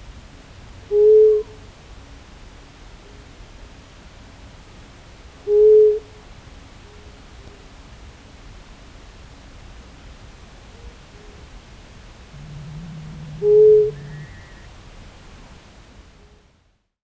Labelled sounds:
Little Buttonquail (Turnix velox)
- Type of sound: call